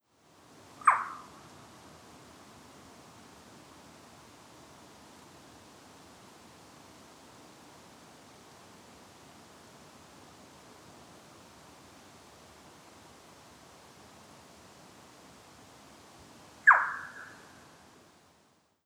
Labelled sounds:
Boreal Owl (Aegolius funereus)
- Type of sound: call
- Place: Sönnerstgrundet, Umeå, Västerbottens län, Sweden
- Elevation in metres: 0
- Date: 2022-08-18 23:00